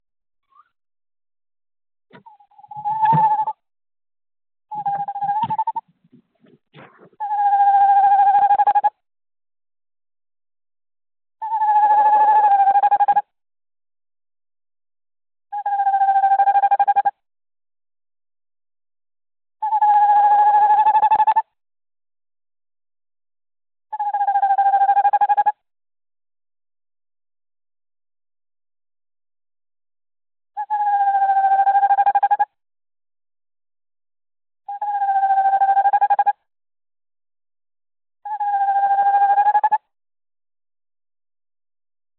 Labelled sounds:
Tawny Owl (Strix aluco)
- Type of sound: call
- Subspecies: aluco
- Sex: female
- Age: adult
- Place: Gränsjö, Örebro Municipality, Örebro län, Sweden
- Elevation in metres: 30
- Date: 2023-03-09 23:30
- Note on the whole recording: The song was recorded in a nestbox when the bird arrived to the box. While singing the owl was standing in the bottom of and after a while moving to the edge of the box. The surrondings are farmland with small forestareas